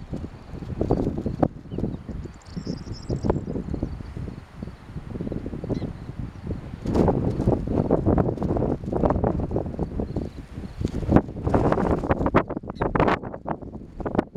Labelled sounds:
Whiskered Tern (Chlidonias hybrida)
- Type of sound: flight call